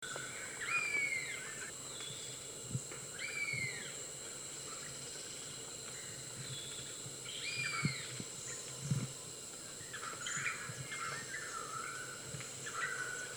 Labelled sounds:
Black-and-yellow Broadbill (Eurylaimus ochromalus)
- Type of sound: call, song
- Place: Gomantong Caves, Kinabatangan, Sabah, Malaysia
- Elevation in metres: 30
- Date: 2014-09-18 15:30